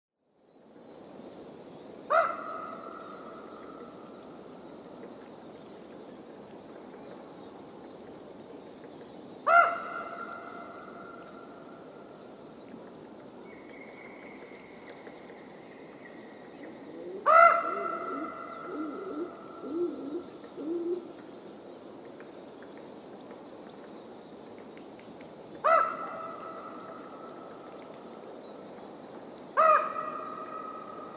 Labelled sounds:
Northern Raven (Corvus corax)
- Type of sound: begging call, call
- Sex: female, male
- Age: adult
- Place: Gmina Giby (near Głęboki Bród), sejneński, Podlaskie, Poland
- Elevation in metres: 130
- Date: 2024-03-13 16:00
- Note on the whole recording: begging call of female for food